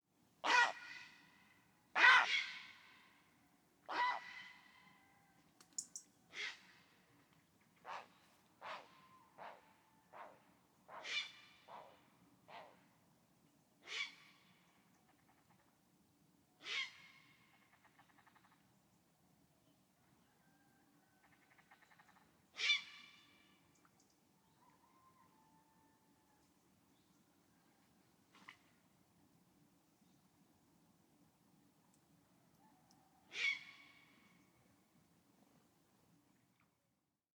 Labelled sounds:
Grey Heron (Ardea cinerea)
- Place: Arrondissement de Confolens (near Pressignac), Charente, Nouvelle-Aquitaine, France
- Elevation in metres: 220
- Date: 2021-08-30 07:00